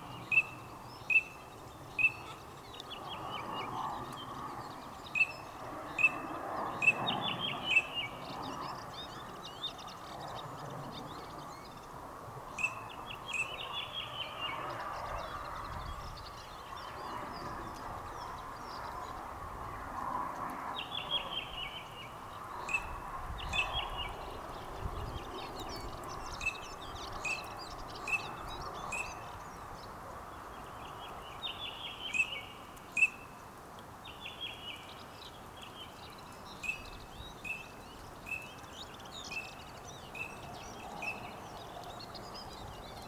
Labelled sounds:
Eurasian Teal (Anas crecca)
- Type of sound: call